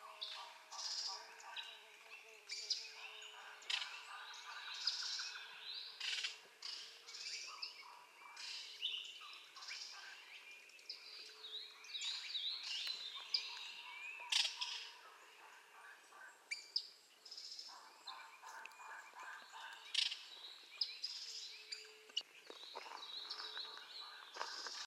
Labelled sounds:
Streak-backed Oriole (Icterus pustulatus)
- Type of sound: call